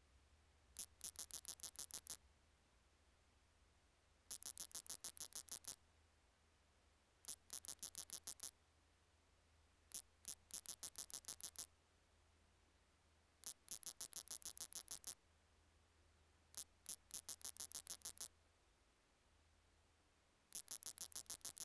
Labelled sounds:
Aegean Bright Bush-cricket (Poecilimon aegaeus)
- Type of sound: calling song